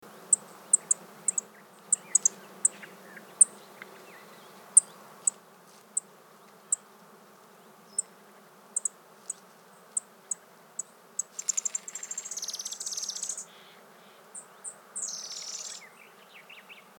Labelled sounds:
Cirl Bunting (Emberiza cirlus)
- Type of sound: call
- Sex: female
- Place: Forêt Domaniale des Trois Pignons (near Arbonne-la-Forêt), Seine-et-Marne, Île-de-France, France
- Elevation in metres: 70
- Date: 2013-08-23 08:30
- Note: Short calls and then flying away, and two series of agressive calls, 0:12 (see too for agressive calls XC128730)